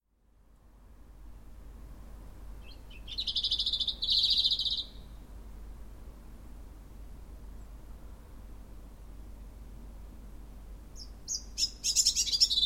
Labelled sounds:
European Robin (Erithacus rubecula)
- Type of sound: song
- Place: Bangor, North Down, Northern Ireland, United Kingdom
- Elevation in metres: 30
- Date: 2015-01-25 05:00
- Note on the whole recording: A Robin singing in the middle of a black night. In fact, a second bird was singing about 100m away. The long pauses have not been shortened; the clip is in real time. Each phrase is unique and intrinsically beautiful. The long phrase commencing at 0:11 is a full seven seconds long. From around 0:14 (and for the next three seconds) an arrangement of fluty notes recalls Blackbird song and at 0:18 the Robin seems to make a passing impression of a Blackbird alarm. By listening to long sequences of Robin song it is not unusual to hear impersonations of other species, albeit fleeting and 'miniaturised', as though the bird cannot match the volume of the real McCoy